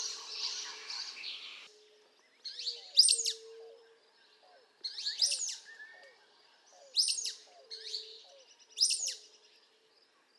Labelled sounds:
Yellow-billed Cuckoo (Coccyzus americanus)